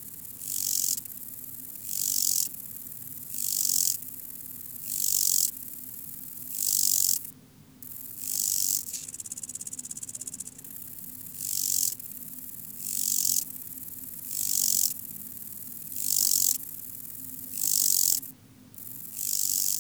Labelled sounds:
Lesser Marsh Grasshopper (Chorthippus albomarginatus)
- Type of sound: courtship song